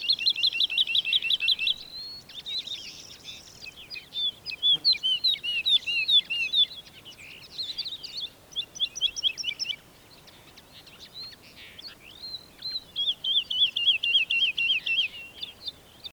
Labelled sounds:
Woodlark (Lullula arborea)
- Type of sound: song